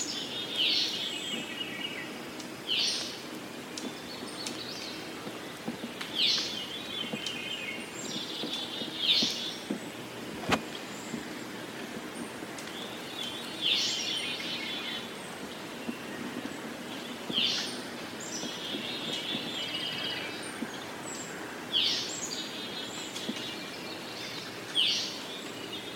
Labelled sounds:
Veery (Catharus fuscescens)